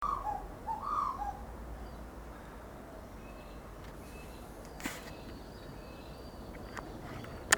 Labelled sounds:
Australian Magpie (Gymnorhina tibicen)
- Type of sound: call
- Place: Dernancourt, South Australia, Australia
- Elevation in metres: 95
- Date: 2015-02-18 07:30
- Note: 3:00pm 10/03/2015 - From inside our house I heard a magpie warbling in the gum tree next door. The usual warbling ended with the mystery call recorded and posted 18/02/2015. I went onto out on back deck with binoculars and spotted the warbling magpie. While I watched with the binoculars it warbled again, ending with the mystery call. I saw clearly its beak moving in time with the call. The mystery is solved. It is definitely a Magpie call, apparently never before recorded